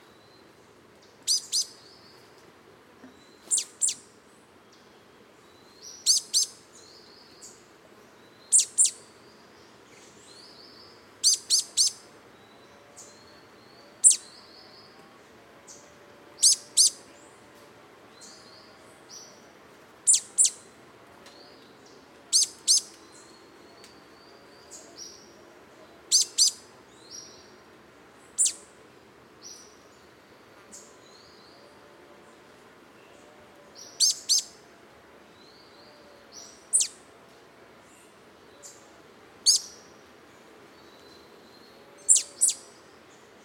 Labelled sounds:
Yellow-crested Tanager (Loriotus rufiventer)
- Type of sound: call, song
- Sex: male
- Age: adult
- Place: Waqanki Lodge, Peru
- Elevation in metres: 1000
- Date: 2022-11-12 11:00